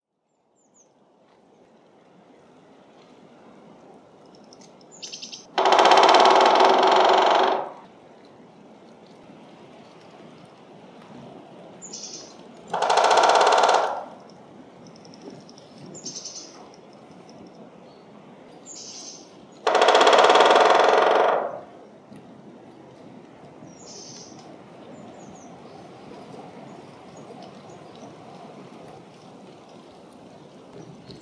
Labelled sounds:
White-backed Woodpecker (Dendrocopos leucotos)
- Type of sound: drumming
- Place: Umeå stad, Västerbottens län, Sweden
- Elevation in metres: 10
- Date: 2020-03-14 09:00